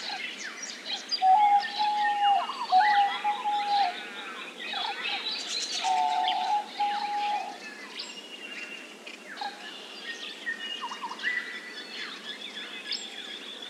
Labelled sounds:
Diamond Dove (Geopelia cuneata)
- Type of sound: song